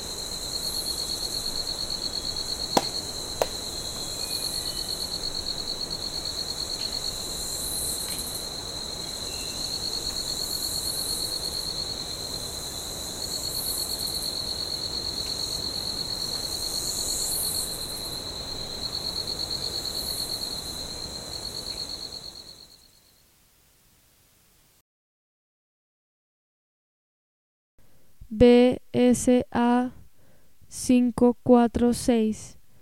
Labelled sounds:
Wattled Guan (Aburria aburri)
- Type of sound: song